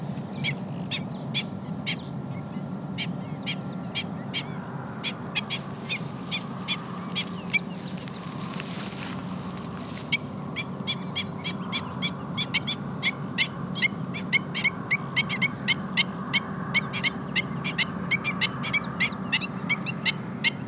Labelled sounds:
Black-winged Stilt (Himantopus himantopus)
- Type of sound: call
- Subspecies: himantopus
- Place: Rockwall Dam, Rustenburg, North West, South Africa
- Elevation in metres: 1100
- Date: 2014-09-06 07:00